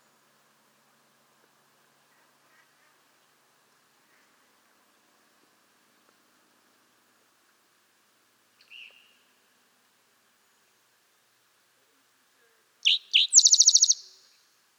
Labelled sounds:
Spotted Towhee (Pipilo maculatus)
- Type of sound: song